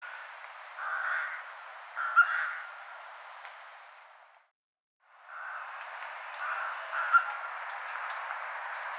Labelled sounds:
Rook (Corvus frugilegus)
- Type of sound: call
- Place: Mława (near Mlawa), Mława County, Masovian Voivodeship, Poland
- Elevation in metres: 140
- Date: 2013-09-14 12:30
- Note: Habitat: farmland, birds during feeding